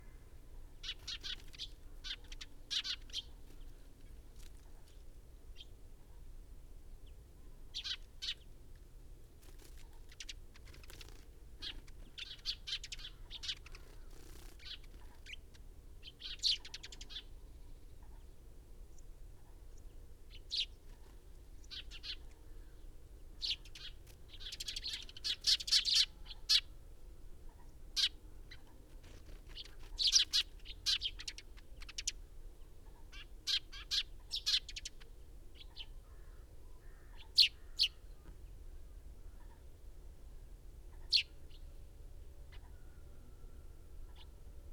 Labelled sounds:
Eurasian Tree Sparrow (Passer montanus)
- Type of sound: call
- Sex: female, male
- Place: Ryedale District (near West Lutton), North Yorkshire, England, United Kingdom
- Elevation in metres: 100
- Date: 2014-01-05 08:00